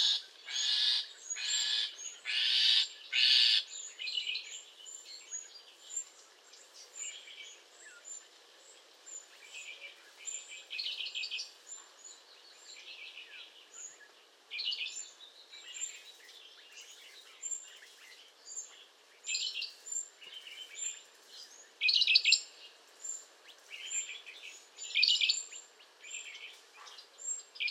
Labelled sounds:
Loggerhead Shrike (Lanius ludovicianus)
- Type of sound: call